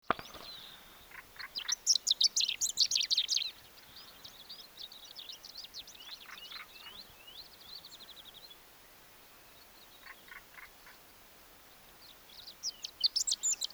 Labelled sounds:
Fawn-colored Lark (Calendulauda africanoides)
- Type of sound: call
- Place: Koegrabie rd, Groblerhoop, Northern Cape, South Africa
- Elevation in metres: 950
- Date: 2019-02-20 08:30